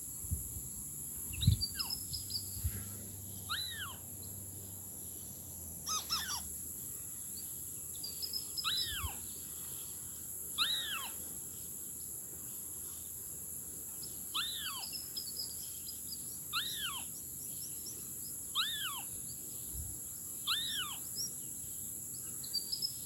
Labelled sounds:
White-browed Crake (Poliolimnas cinereus)
- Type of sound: call
- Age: adult
- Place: Fogg Dam, Litchfield Municipality, Northern Territory, Australia
- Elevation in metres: 10
- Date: 2022-02-12 07:52